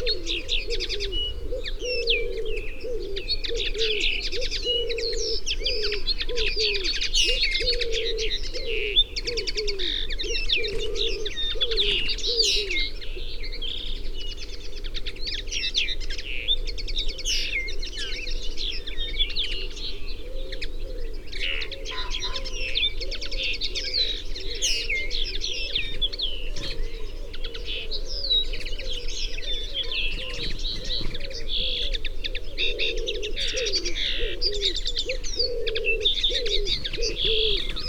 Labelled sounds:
Common Linnet (Linaria cannabina)
- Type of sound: song